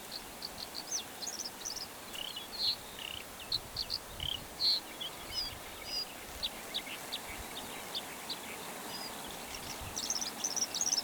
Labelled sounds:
Bluethroat (Luscinia svecica)
- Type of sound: song